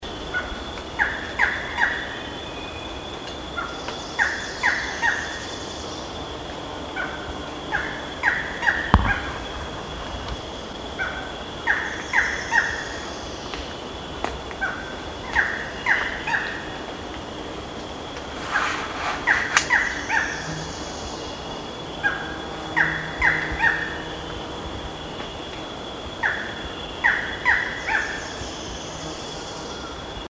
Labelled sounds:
Barred Forest Falcon (Micrastur ruficollis)
- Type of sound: song
- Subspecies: zonothorax
- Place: Napo: 3 km NW Guagua Sumaco, Ecuador
- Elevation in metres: 1100
- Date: 2005-09-28 05:55